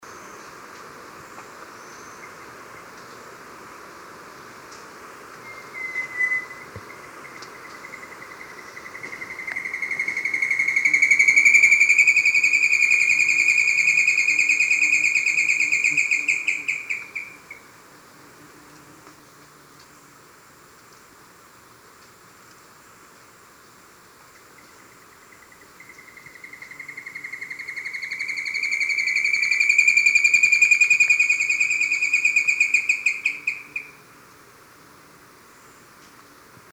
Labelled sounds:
Tyrannine Woodcreeper (Dendrocincla tyrannina)
- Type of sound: song
- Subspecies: tyrannina
- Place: Pichincha: Maquipucuna, Ecuador
- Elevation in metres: 1800
- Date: 1993-03-31 17:00